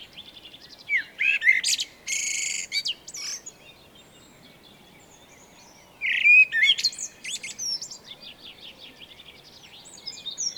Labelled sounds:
Common Blackbird (Turdus merula)
- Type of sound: song